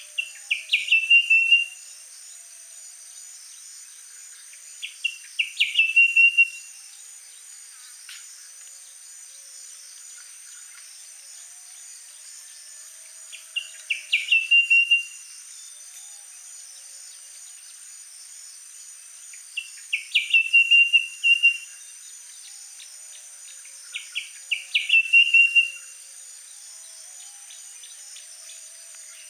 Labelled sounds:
Puvel's Illadopsis (Illadopsis puveli)
- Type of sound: call